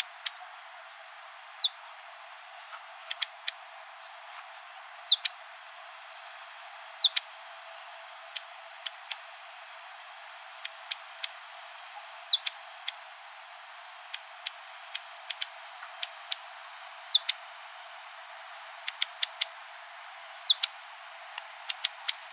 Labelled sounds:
Bluethroat (Luscinia svecica)
- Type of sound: begging call